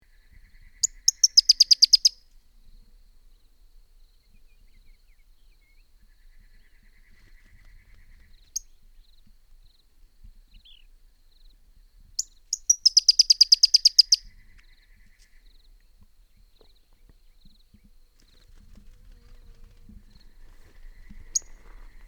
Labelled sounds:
Pyrrhuloxia (Cardinalis sinuatus)
- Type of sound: call
- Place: Blue Creek, Big Bend Naitonal Park, Brewster Co., Texas, United States
- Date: 2009-05-17 08:30
- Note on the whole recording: chatter call and normal call note